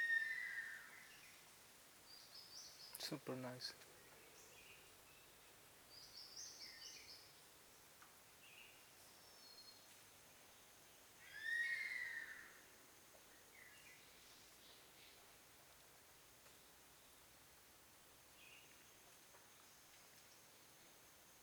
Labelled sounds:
Crested Serpent Eagle (Spilornis cheela)
- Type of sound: song